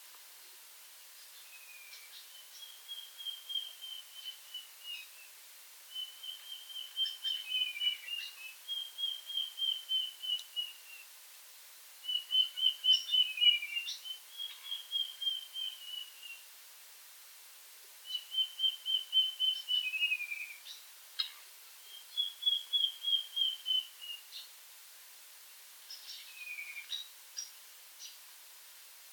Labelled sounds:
Black-faced Antbird (Myrmoborus myotherinus)
- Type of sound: song